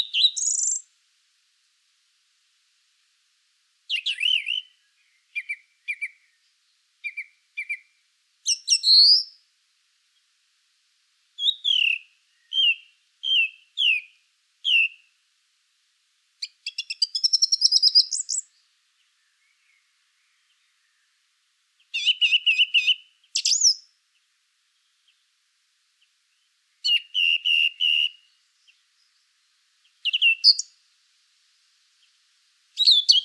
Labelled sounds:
Song Thrush (Turdus philomelos)
- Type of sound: song